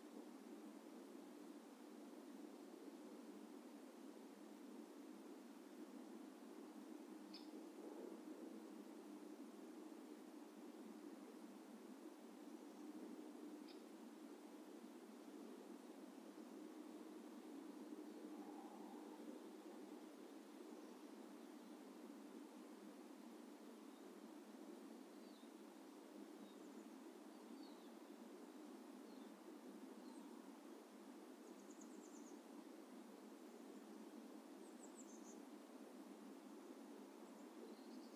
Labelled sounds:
Great Spotted Woodpecker (Dendrocopos major)
- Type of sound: alarm call